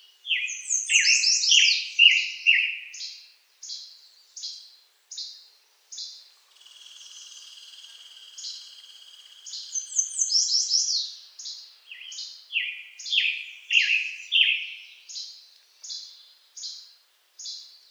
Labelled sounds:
Western Tanager (Piranga ludoviciana)
- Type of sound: song